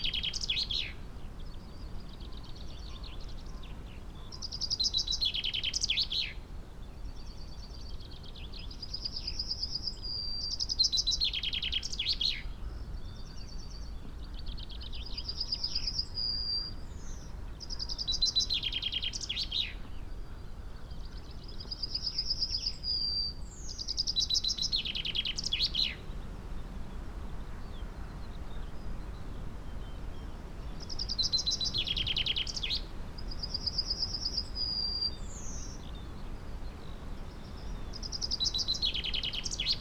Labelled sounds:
Common Chaffinch (Fringilla coelebs)
- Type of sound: song